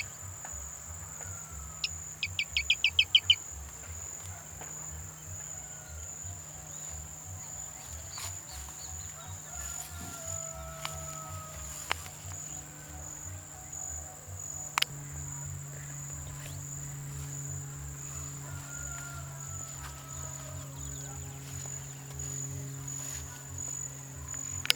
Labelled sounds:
Grey-breasted Crake (Laterallus exilis)